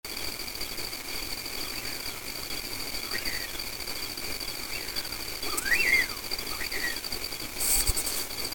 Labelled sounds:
Pauraque (Nyctidromus albicollis)
- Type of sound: call
- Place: El Rodeo, General Terán, Nuevo Leon, Mexico
- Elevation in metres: 240
- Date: 2024-01-10 18:41